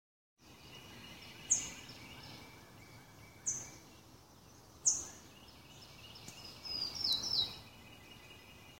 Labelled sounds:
Swainson's Warbler (Limnothlypis swainsonii)
- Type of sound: call, song
- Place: Opelika, Lee County, Alabama, United States
- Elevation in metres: 190
- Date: 2014-04-13 07:00